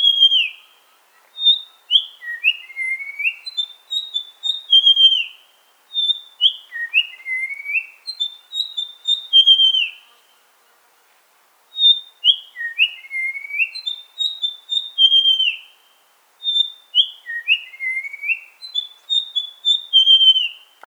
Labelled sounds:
Papuan Logrunner (Orthonyx novaeguineae)
- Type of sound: song